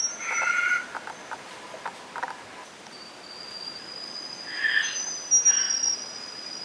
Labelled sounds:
Golden-green Woodpecker (Piculus chrysochloros)
- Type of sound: call, song
- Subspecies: laemostictus
- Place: Taquaral de Goiás, Taquaral de Goiás, Goiás, Brazil
- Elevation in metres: 750
- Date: 2022-05-26 17:17